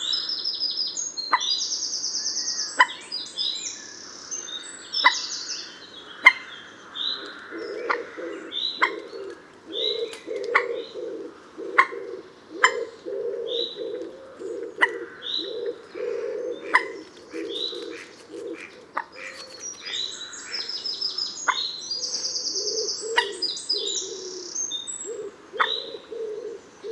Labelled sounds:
Common Moorhen (Gallinula chloropus)
- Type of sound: call